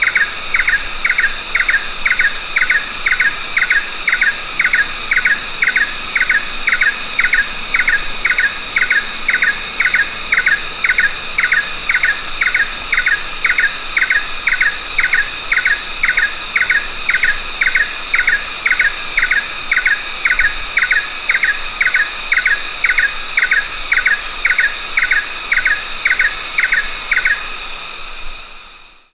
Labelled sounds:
Blue-eared Barbet (Psilopogon duvaucelii)
- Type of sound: song